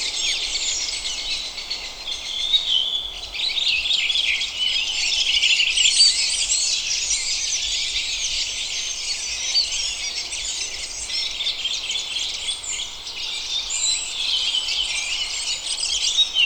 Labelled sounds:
Redwing (Turdus iliacus)
- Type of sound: call